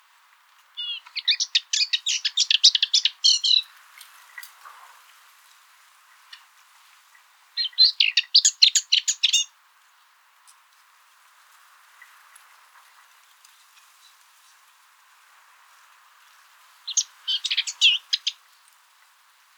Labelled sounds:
Eastern Subalpine Warbler (Curruca cantillans)
- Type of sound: song
- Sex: male
- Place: Isola del Giglio, Provincia di Grosseto, Tuscany, Italy
- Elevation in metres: 20
- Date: 2017-05-07 10:30